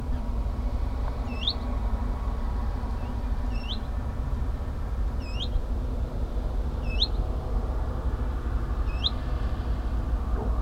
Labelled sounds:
Willow Warbler (Phylloscopus trochilus)
- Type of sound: call
- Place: Vadsø Fjordhotell (near Vadsø), Vadsø, Finnmark, Norway
- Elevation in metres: 10
- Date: 2019-08-27 15:00